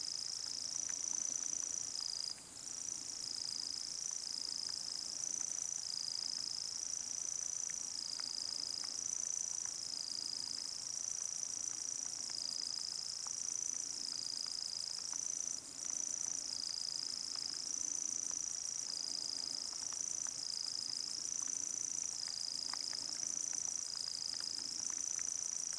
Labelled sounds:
Common Grasshopper Warbler (Locustella naevia)
- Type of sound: song